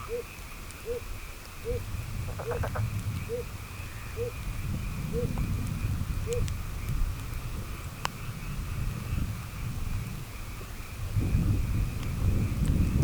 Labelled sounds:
Von Schrenck's Bittern (Ixobrychus eurhythmus)